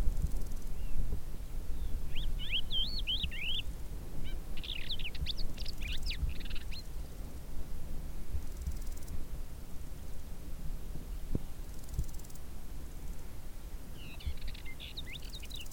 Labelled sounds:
Crested Lark (Galerida cristata)
- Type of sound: song